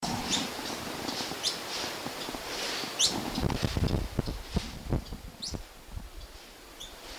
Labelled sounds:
Long-billed Hermit (Phaethornis longirostris)
- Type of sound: flight call
- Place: Estación Biológica UCA. Jinotega, Nicaragua
- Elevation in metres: 1200
- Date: 2015-11-22 11:00